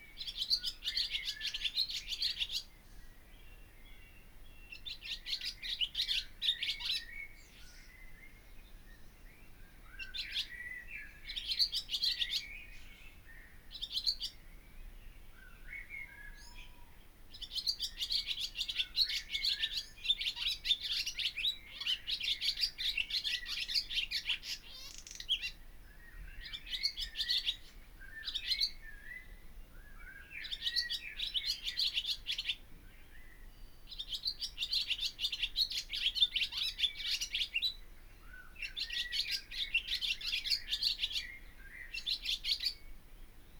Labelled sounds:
Barn Swallow (Hirundo rustica)
- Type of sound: song